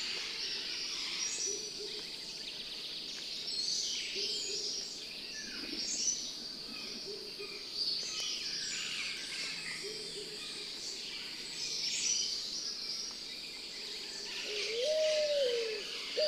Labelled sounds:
Red-billed Pigeon (Patagioenas flavirostris)
- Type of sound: song